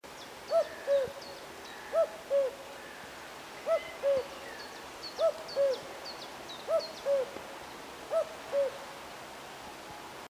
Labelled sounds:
Common Cuckoo (Cuculus canorus)
- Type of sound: call, song
- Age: adult
- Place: Schlosspark Sacrow, Germany
- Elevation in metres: 30
- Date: 2021-06-16 16:49